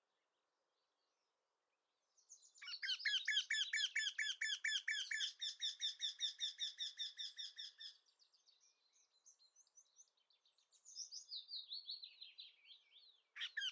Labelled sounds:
Eurasian Wryneck (Jynx torquilla)